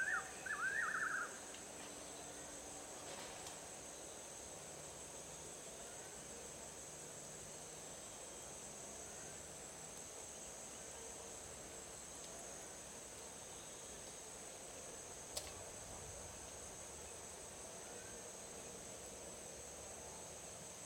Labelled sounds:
Fiery-necked Nightjar (Caprimulgus pectoralis)
- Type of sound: song